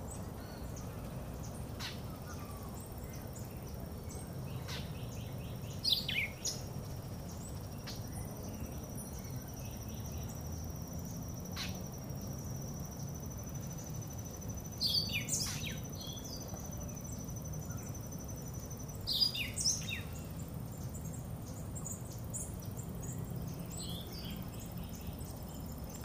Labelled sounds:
Orange-billed Nightingale-Thrush (Catharus aurantiirostris)